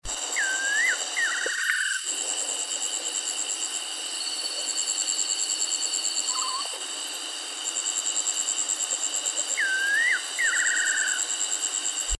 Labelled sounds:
Black-shouldered Nightjar (Caprimulgus nigriscapularis)
- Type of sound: song
- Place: Le Copalier, Forêt Classée Comoe-Leraba, Cascades, Burkina Faso
- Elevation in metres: 240
- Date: 2011-03-17 22:19